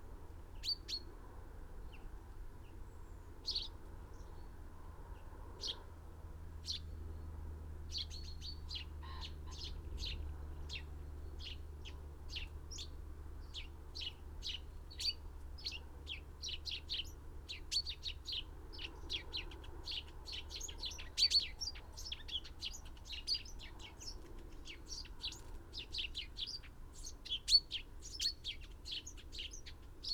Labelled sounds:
Eurasian Tree Sparrow (Passer montanus)